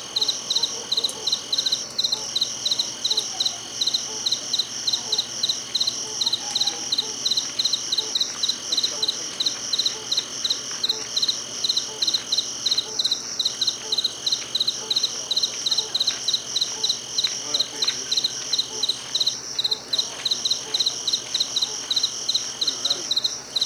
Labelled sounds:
Pallid Scops Owl (Otus brucei)
- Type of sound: song
- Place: Damia, Dair Alla District, Balqa Governorate, Jordan
- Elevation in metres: -290
- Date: 2023-04-04 21:40